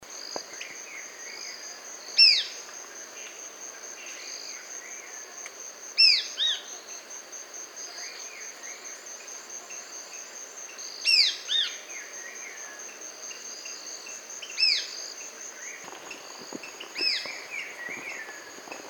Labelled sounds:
East Amazonian Fire-eye (Pyriglena leuconota)
- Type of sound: call
- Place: Serra dos Carajás. Grota Funda road, Brazil
- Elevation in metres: 240
- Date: 2005-10-28 10:42